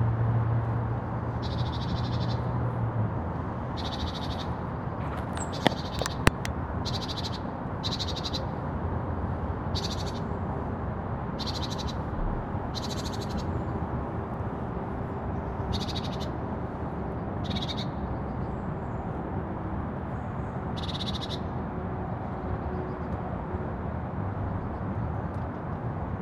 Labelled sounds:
Great Tit (Parus major)
- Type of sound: alarm call
- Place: Lublin Governorate (near Lublin), Lublin, lubelskie, Poland
- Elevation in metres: 190
- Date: 2019-09-09 11:00